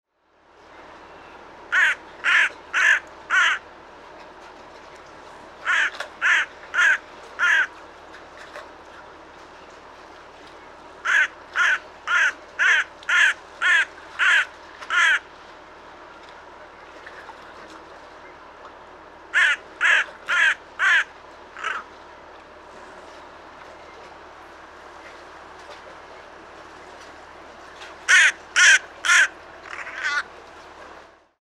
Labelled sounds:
Hooded Crow (Corvus cornix)
- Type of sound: call
- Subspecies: cornix
- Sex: male
- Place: Zatoka Gdańska, Poland
- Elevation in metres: -100
- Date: 2020-01-26 12:00
- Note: noise of working fishing harbor